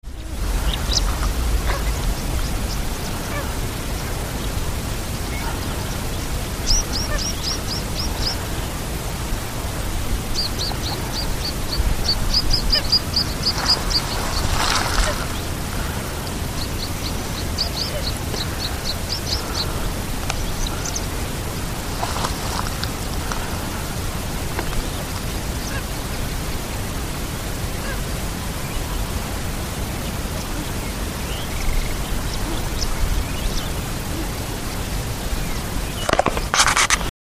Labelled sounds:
Levaillant's Cisticola (Cisticola tinniens)
- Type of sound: alarm call
- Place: Langvlei, Wilderness, S Cape, South Africa
- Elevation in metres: 1
- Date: 2011-05-20